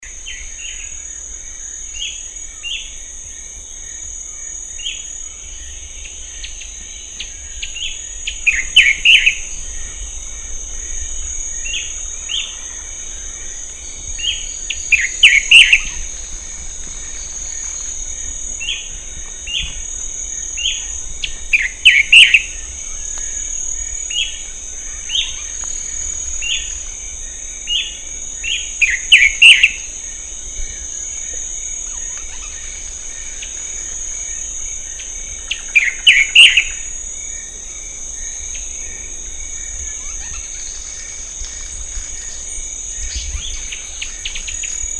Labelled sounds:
Red-tailed Greenbul (Criniger calurus)
- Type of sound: call, song
- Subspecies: calurus
- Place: Korup National Park, Cameroon
- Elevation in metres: 100
- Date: 2012-03-29